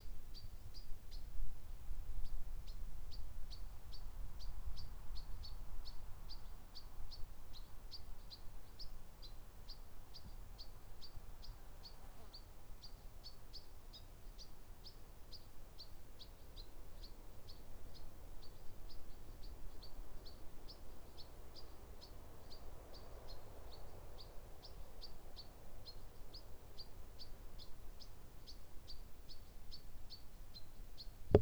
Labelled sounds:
European Pied Flycatcher (Ficedula hypoleuca)
- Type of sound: alarm call, call
- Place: Vilarinha, Portugal
- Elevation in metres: 130
- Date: 2022-09-19 15:01